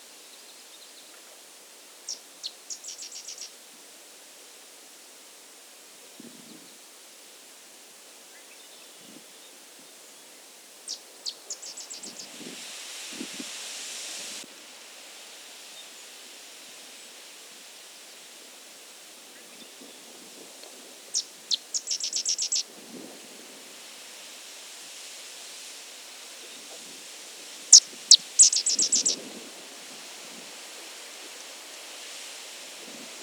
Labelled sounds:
Sedge Wren (Cistothorus stellaris)
- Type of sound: song